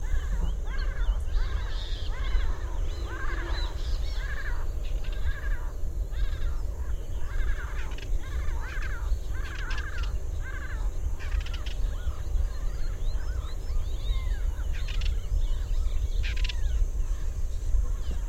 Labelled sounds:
Yellow-headed Amazon (Amazona oratrix)
- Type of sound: call
- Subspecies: oratrix
- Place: Minatitlan, refineria de SAnta Alejandrina, Veracruz, Mexico
- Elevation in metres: 40
- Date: 2015-07-27 08:00